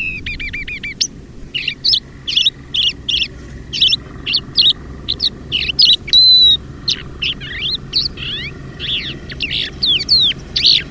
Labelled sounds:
Sykes's Lark (Galerida deva)
- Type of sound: song